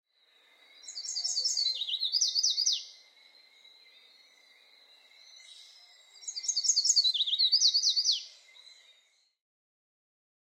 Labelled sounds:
St. Lucia Warbler (Setophaga delicata)
- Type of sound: song
- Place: Balata, Gros Islet, St Lucia
- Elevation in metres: 40
- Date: 2005-07-16 06:00